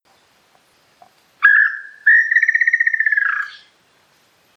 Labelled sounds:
Small-billed Tinamou (Crypturellus parvirostris)
- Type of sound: song
- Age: adult
- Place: Aparecida de Goiânia, Viveiro Madeira Real, Goiás, Brazil
- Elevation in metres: 750
- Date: 2022-02-26 8:46